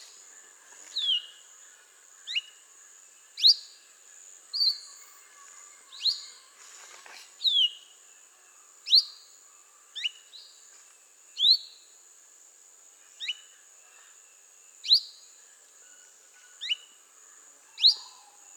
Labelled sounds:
Thick-billed Euphonia (Euphonia laniirostris)